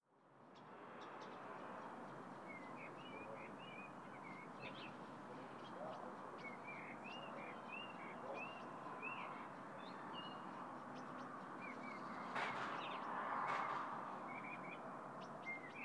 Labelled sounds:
Common Blackbird (Turdus merula)
- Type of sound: call, song
- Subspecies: merula
- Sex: male
- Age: adult
- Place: Hochdorf / Enz, Baden-Württemberg, Germany
- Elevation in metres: 360
- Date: 2023-02-04 17:43